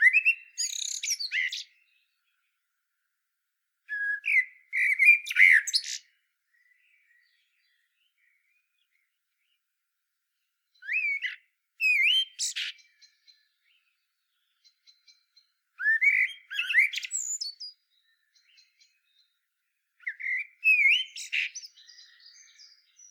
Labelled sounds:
Common Blackbird (Turdus merula)
- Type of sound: song